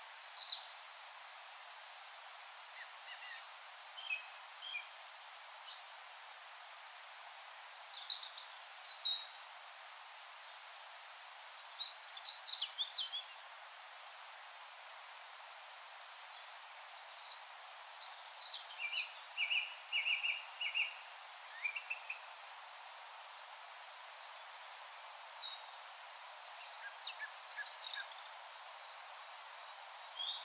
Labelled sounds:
Song Thrush (Turdus philomelos)
- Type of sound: song